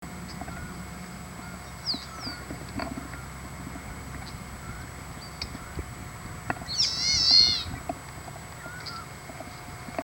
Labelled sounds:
Yellow-winged Blackbird (Agelasticus thilius)
- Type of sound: song
- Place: Vale do Canal São Gonçalo - Rio Grande, Rio Grande do Sul, Brazil
- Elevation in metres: 0
- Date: 2007-08-05 11:15